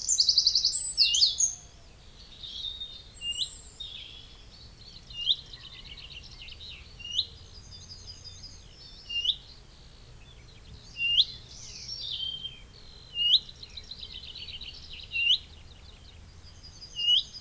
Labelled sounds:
Willow Warbler (Phylloscopus trochilus)